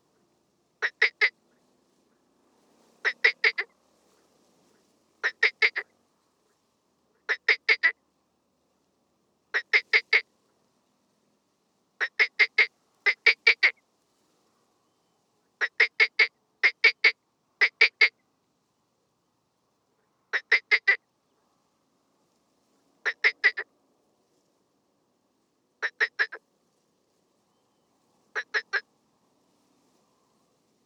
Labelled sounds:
Balkan frog (Pelophylax kurtmuelleri)
- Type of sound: advertisement call